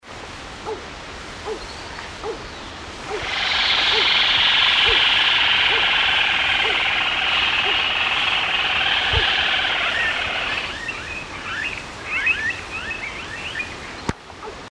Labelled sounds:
White-throated Crake (Laterallus albigularis)
- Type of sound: song
- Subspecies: albigularis
- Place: Laguna de Pedro Palo, Tena, Cundinamarca, Colombia
- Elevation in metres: 2200
- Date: 2000-03-18 13:10